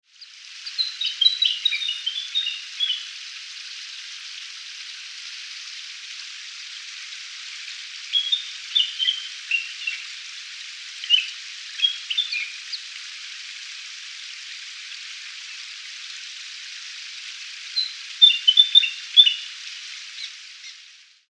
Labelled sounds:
Willie Wagtail (Rhipidura leucophrys)
- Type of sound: song
- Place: Halmahera, Indonesia
- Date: 2006-10-09